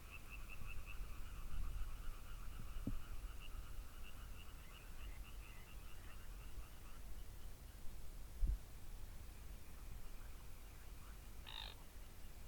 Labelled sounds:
Baillon's Crake (Zapornia pusilla)
- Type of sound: call